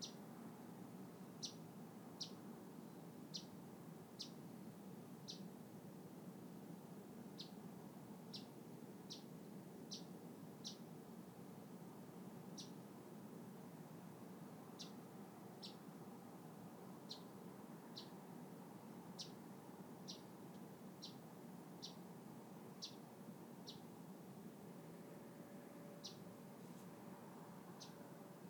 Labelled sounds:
American Yellow Warbler (Setophaga aestiva)
- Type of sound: call